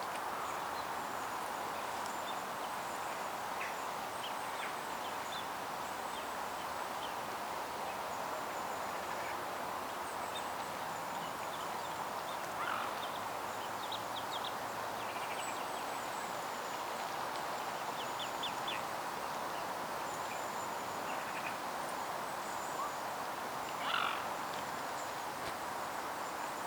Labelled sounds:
Mute Swan (Cygnus olor)
- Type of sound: call